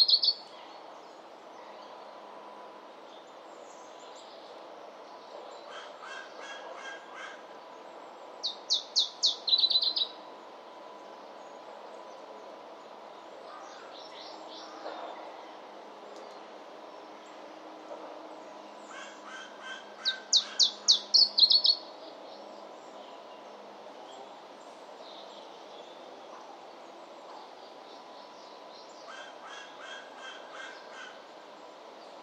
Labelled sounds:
Iberian Chiffchaff (Phylloscopus ibericus)
- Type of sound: song